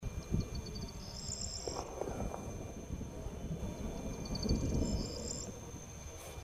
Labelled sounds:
Corn Bunting (Emberiza calandra)
- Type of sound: song
- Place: Eastern Sicily, Italy
- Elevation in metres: 325
- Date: 2003-02-15 09:15